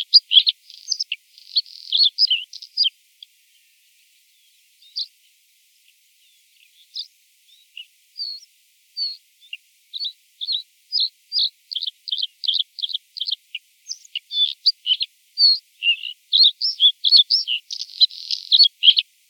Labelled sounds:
Bluethroat (Luscinia svecica)
- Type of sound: song